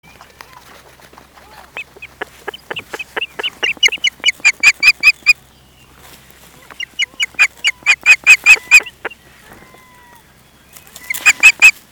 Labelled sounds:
Western Osprey (Pandion haliaetus)
- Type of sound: call
- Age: juvenile
- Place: Vorotynskiy rayon, Nizhegorodskaya oblast', Russian Federation
- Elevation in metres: 60
- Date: 2015-06-24 20:00